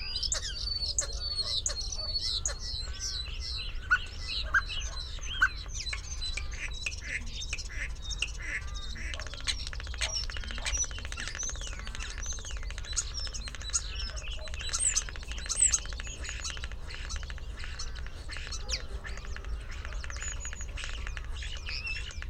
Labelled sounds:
Common Starling (Sturnus vulgaris)
- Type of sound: song